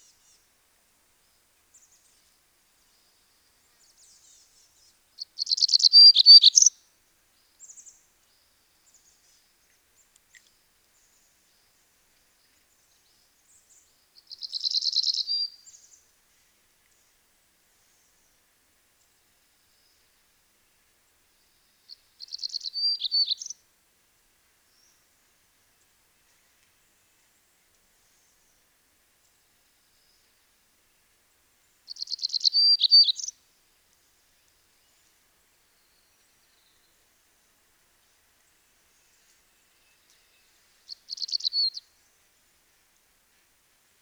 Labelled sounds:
Hermit Warbler (Setophaga occidentalis)
- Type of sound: song